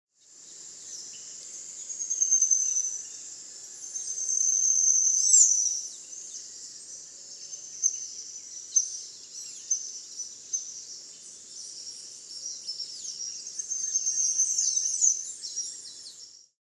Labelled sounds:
Arrowhead Piculet (Picumnus minutissimus)